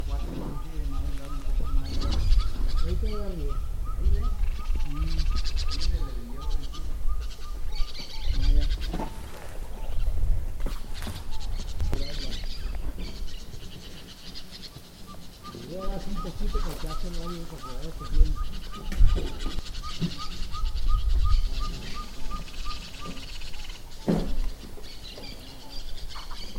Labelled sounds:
Ferruginous Pygmy Owl (Glaucidium brasilianum)
- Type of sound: song
- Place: Aparta hotel el Oasis, Taganga, Santa Marta, Magdalena, Colombia
- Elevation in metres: 70
- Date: 2017-01-05 08:00
- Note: Same individual as XC389192